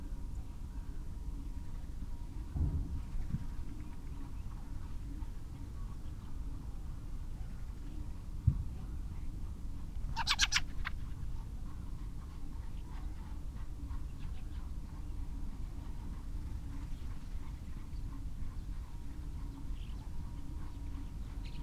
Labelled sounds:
Fieldfare (Turdus pilaris)
- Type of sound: call, flight call
- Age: adult
- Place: Ryedale District (near West Lutton), North Yorkshire, England, United Kingdom
- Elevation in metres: 130
- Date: 2023-01-01 09:51
- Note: Fieldfare call ... unattended time edited extended recording ... background noise